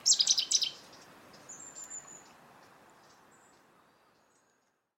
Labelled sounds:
Cetti's Warbler (Cettia cetti)
- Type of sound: song
- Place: Estuário do Âncora, Caminha, Viana do Castelo, Portugal
- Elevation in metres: 0
- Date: 2022-10-08 18:27